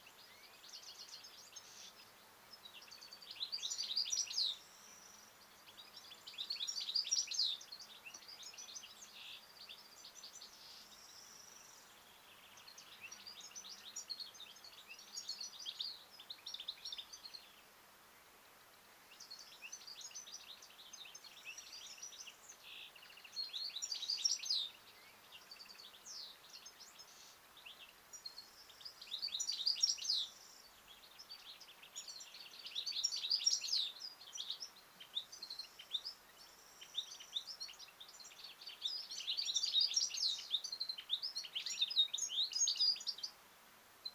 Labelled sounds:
European Goldfinch (Carduelis carduelis)